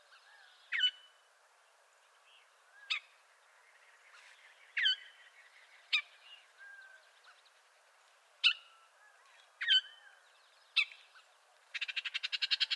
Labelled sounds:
Bullock's Oriole (Icterus bullockii)
- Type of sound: dawn calling